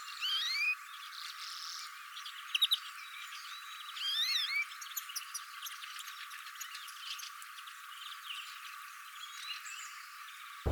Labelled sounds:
European Greenfinch (Chloris chloris)
- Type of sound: call